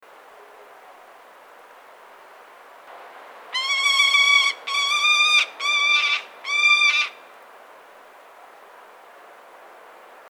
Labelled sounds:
Peregrine Falcon (Falco peregrinus)
- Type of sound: flight call
- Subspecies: anatum
- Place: Big Sur, Sea-lion Beach ("Condor overlook"), Monterey County, California, United States
- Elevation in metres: 130
- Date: 2015-05-18 08:55